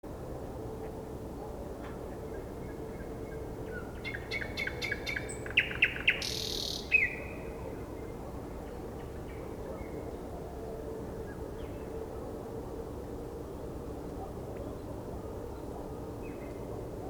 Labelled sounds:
Thrush Nightingale (Luscinia luscinia)
- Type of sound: song
- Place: Cheboksary, Gorod Cheboksary, Chuvashia, Russian Federation
- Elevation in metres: 160
- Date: 2020-05-05 01:30